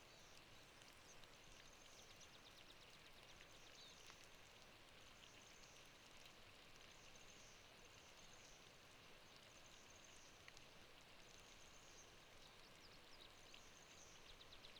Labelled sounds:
West Himalayan Bush Warbler (Locustella kashmirensis)
- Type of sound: song